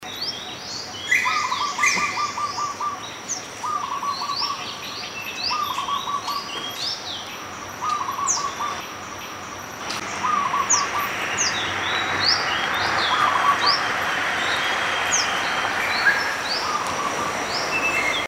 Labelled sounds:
Zebra Dove (Geopelia striata)
- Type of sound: song
- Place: Pakarung Guest House, Muang Phetchaburi, Thailand
- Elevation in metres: 5
- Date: 2012-01-23
- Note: Singing from a palm next to the hotel